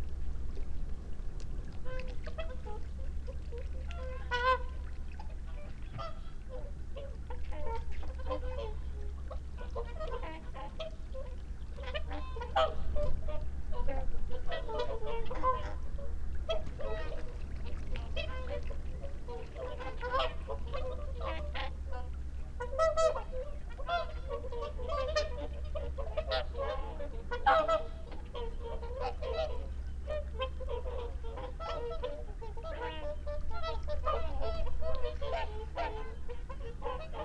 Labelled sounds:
Whooper Swan (Cygnus cygnus)